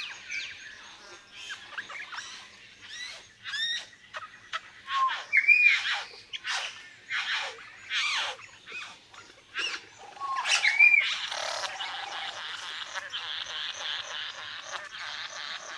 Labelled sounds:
Satin Bowerbird (Ptilonorhynchus violaceus)
- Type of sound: call